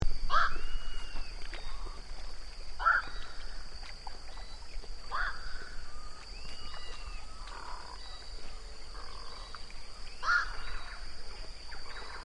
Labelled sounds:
Black-crowned Night Heron (Nycticorax nycticorax)
- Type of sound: call
- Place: Pantanal Wildlife Center, MT, Brazil
- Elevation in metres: 110
- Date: 2011-09-01 17:53
- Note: Kwok calls at dusk. Habitat is tropical deciduous woodland in dry season